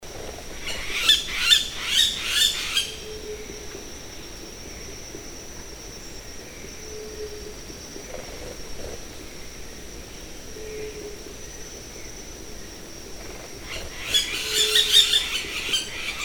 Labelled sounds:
Yellow-fronted Woodpecker (Melanerpes flavifrons)
- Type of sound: duet
- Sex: female, male
- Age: adult, uncertain
- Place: Camacan, Bahia, Brazil
- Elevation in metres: 190
- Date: 2020-08-03 09:00